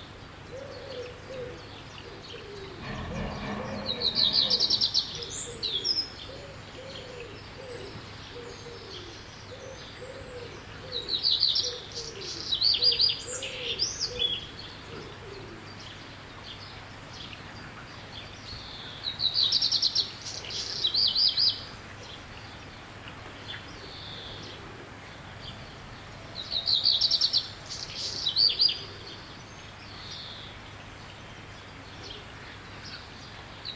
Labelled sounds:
Common Redstart (Phoenicurus phoenicurus)
- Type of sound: song